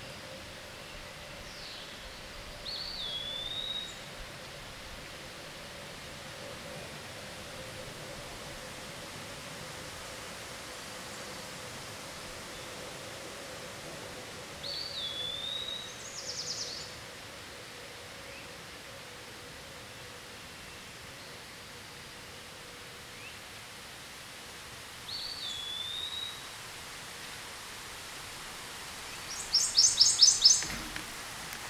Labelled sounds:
Prothonotary Warbler (Protonotaria citrea)
- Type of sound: song